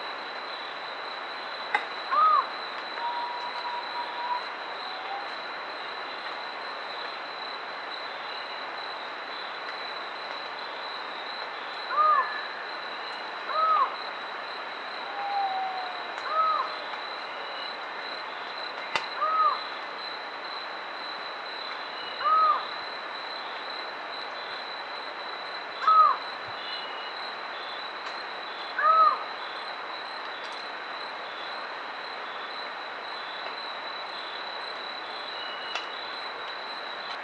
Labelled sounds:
Collared Forest Falcon (Micrastur semitorquatus)
- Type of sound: song